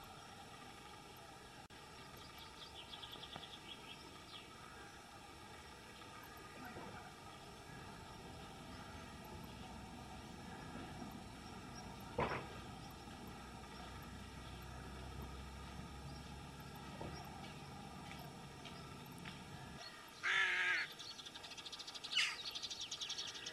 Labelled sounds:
Common Chaffinch (Fringilla coelebs)
- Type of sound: song